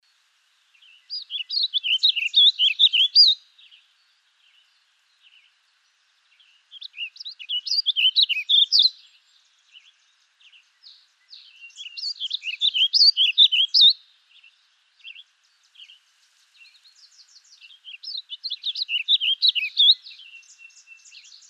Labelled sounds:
Warbling Vireo (Vireo gilvus)
- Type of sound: song
- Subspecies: brewsteri
- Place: Kingston Canyon, Toiyabe Range, Nevada, United States
- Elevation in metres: 2100
- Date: 2018-06-07 05:06